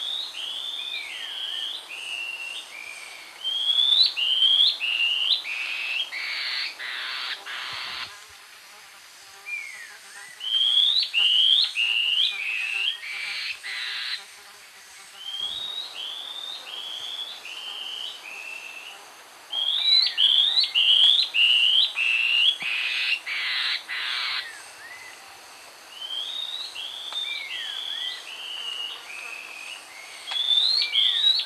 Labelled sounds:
White-throated Antbird (Oneillornis salvini)